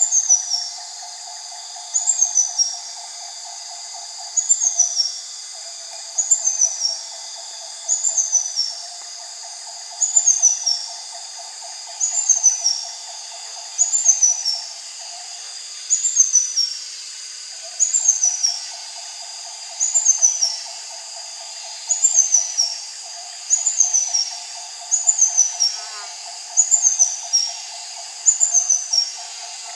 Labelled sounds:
Temminck's Sunbird (Aethopyga temminckii)
- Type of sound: song